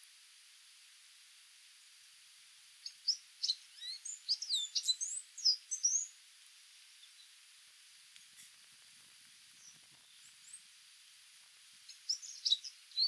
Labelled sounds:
Red-cheeked Cordon-bleu (Uraeginthus bengalus)